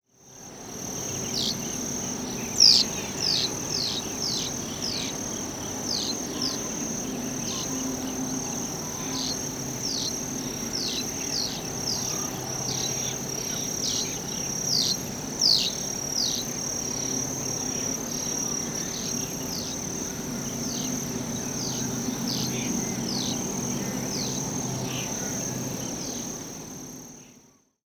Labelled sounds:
Fairy Martin (Petrochelidon ariel)
- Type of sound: call
- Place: Georgetown, Etheridge Shire, Queensland, Australia
- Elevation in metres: 260
- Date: 2022-02-01 17:00